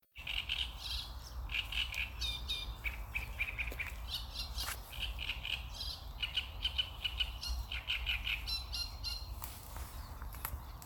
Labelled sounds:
Great Reed Warbler (Acrocephalus arundinaceus)
- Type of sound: song
- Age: adult
- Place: Rethener Ostfelder (near Laatzen), Niedersachsen, Germany
- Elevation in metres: 60
- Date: 2021-05-11 19:00